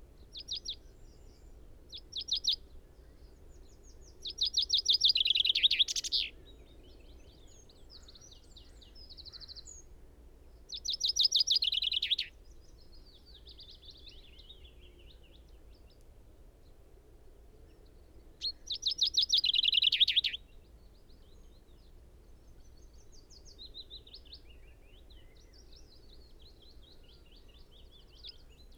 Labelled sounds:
Common Chaffinch (Fringilla coelebs)
- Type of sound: song